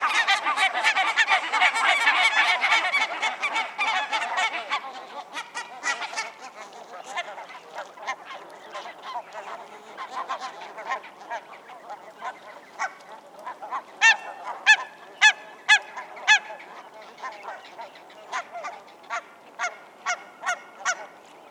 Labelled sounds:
Barnacle Goose (Branta leucopsis)
- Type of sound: call
- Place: Umeå stad, Västerbottens län, Sweden
- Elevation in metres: 10
- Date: 2018-08-15 08:00